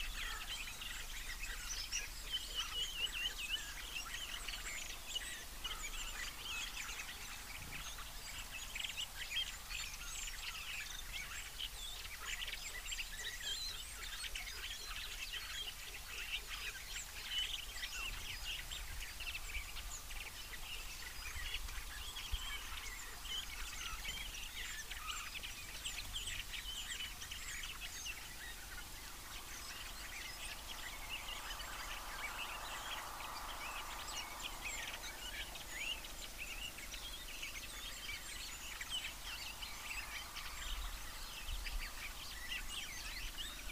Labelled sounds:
Redwing (Turdus iliacus)